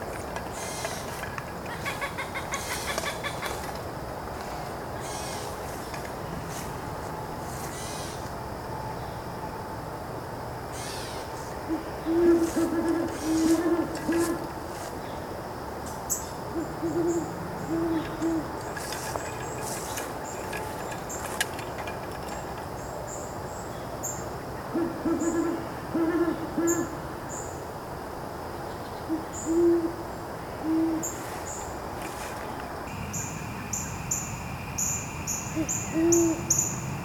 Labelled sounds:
Great Horned Owl (Bubo virginianus)
- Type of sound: call
- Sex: female, male
- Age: adult
- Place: Glendale, Milwaukee County, Wisconsin, United States
- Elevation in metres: 190
- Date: 2019-09-02 20:18
- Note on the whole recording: Second growth deciduous forest beside river and parkland at dusk. GHOW pair dueting in canopy whilst mobbed by COHA, GRCA, NOCA and AMRO. Owls at elevation of 18 meters, 25 meters from river. Equipment: SONY ICD-AX412. Recordist trimmed and edited using Audacity